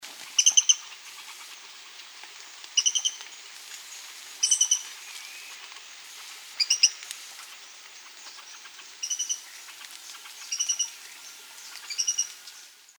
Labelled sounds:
Drab-breasted Bamboo Tyrant (Hemitriccus diops)
- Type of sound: call
- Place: Serra do Mar State Park. Santa Virgínia, Brazil
- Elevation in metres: 900
- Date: 2001-08-27 07:18